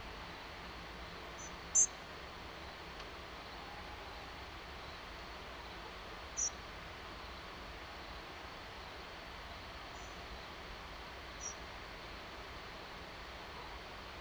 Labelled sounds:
Spotted Flycatcher (Muscicapa striata)
- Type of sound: nocturnal flight call
- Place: Elorrio, Bizkaia., Spain
- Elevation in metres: 240
- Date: 2023-05-15 01:13
- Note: No edits